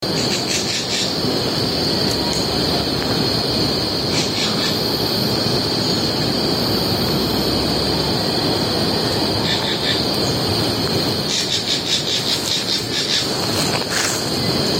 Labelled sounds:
Inca Jay (Cyanocorax yncas)
- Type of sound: call
- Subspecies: cyanodorsalis
- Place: Villagomez, Villagómez, Cundinamarca, Colombia
- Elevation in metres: 1800
- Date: 2021-05-08 07:30